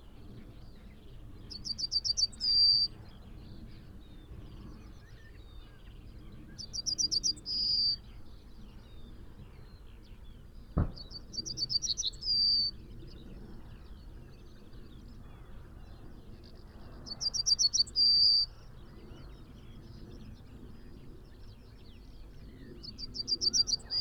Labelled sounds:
Yellowhammer (Emberiza citrinella)
- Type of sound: song